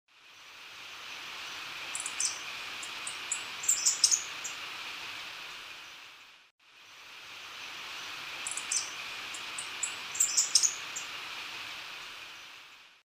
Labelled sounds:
Three-striped Warbler (Basileuterus tristriatus)
- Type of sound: call
- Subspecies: daedalus
- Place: Esmeraldas: El Cristal Alto, Río Pachamama valley, Ecuador
- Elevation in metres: 1300
- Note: Moore et al. 2013: Bird Sounds of Ecuador DVD Pair foraging. Looped once